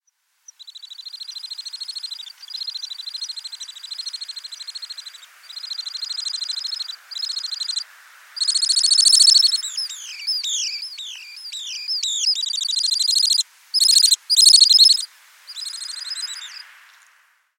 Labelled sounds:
Temminck's Stint (Calidris temminckii)
- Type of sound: song
- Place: Stekenjokk, Lappland, Sweden
- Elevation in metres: 800
- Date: 2016-06-13 08:30